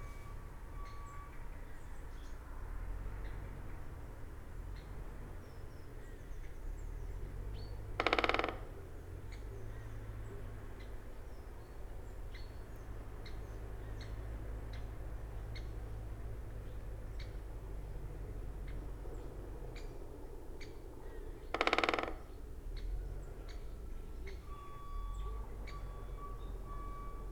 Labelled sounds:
Great Spotted Woodpecker (Dendrocopos major)
- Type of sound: drumming